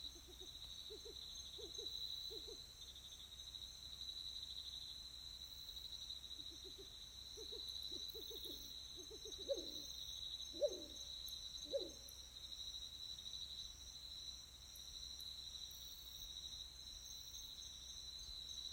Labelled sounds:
Mottled Owl (Strix virgata)